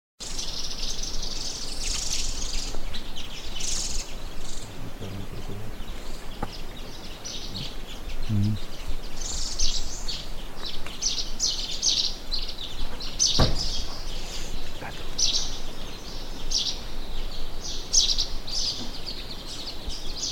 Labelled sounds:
Sao Tome White-eye (Zosterops feae)
- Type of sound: call
- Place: Ponte Figo-Pico Sao Tome Rd., Lemba, Sao Tome
- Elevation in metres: 550
- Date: 2013-05-01 07:30